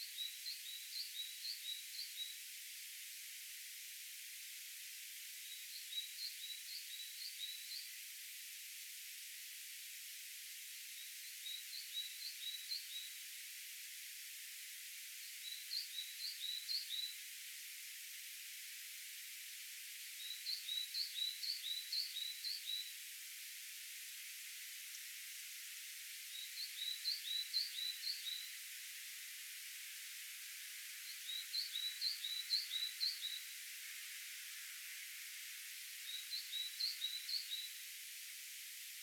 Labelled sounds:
Coal Tit (Periparus ater)
- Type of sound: song